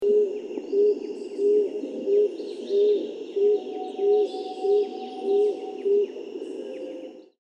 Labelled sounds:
Black-spotted Barbet (Capito niger)
- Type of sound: song
- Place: Mozeskreek area, W Suriname, Suriname
- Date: 2014-03-11 08:30